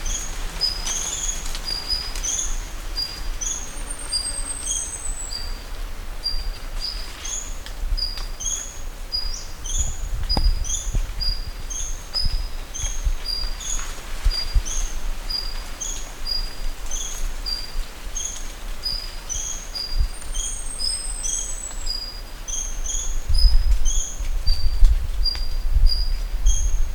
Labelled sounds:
Little Pied Flycatcher (Ficedula westermanni)